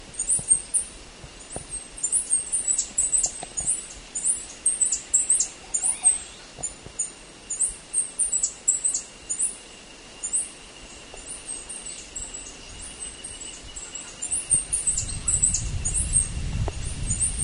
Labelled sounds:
Emerald-chinned Hummingbird (Abeillia abeillei)
- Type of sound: song
- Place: Reserva El Jaguar, Jinotega, Nicaragua
- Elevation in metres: 1300
- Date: 2014-02-16 17:00